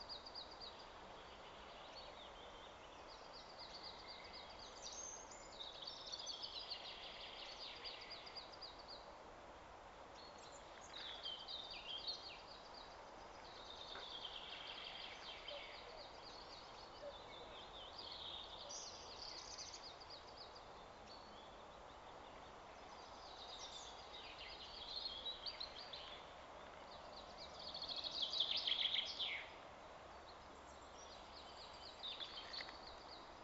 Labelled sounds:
Coal Tit (Periparus ater)
- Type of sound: song